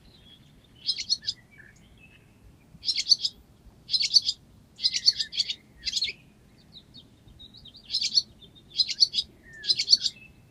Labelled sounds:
Barn Swallow (Hirundo rustica)
- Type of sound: song